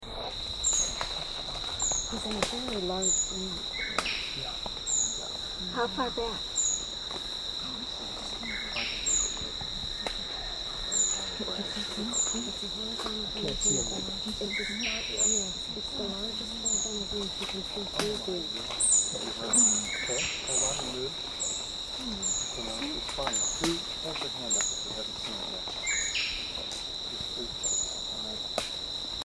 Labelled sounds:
Hooded Monarch (Symposiachrus manadensis)
- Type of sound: call
- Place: Lae, Morobe Province, Papua New Guinea
- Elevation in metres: 20
- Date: 1996-08-16
- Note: Single high-pitched note. Reference: NG5: 1:14:00-1:14:36